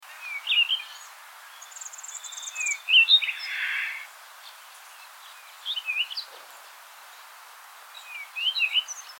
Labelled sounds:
Cape Robin-Chat (Cossypha caffra)
- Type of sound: song
- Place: Wakkerstroom area, Kwazulu-Natal, South Africa
- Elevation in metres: 1800
- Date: 2018-12-22 09:25